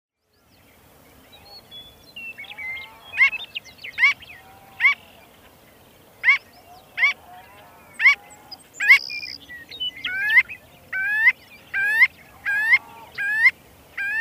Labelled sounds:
Marbled Godwit (Limosa fedoa)
- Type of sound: call
- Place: Bowdoin National Wildlife Refuge, Phillips Co., Montana, United States
- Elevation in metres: 700
- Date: 2015-06-04 08:31
- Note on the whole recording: it was standing in grassland while calling